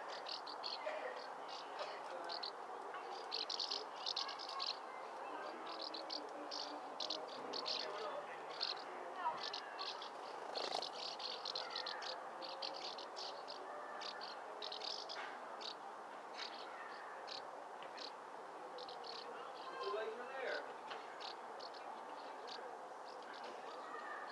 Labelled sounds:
Common House Martin (Delichon urbicum)
- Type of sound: flight call